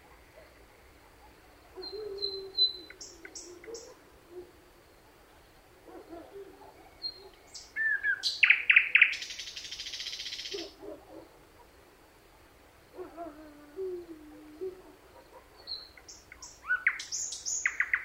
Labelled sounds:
Common Nightingale (Luscinia megarhynchos)
- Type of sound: song